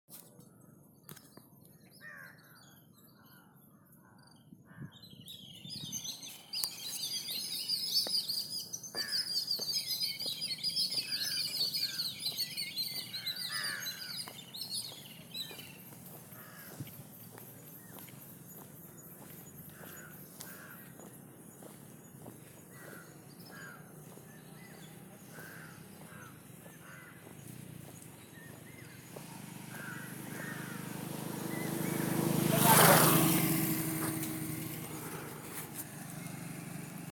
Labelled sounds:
Yellow-billed Babbler (Argya affinis)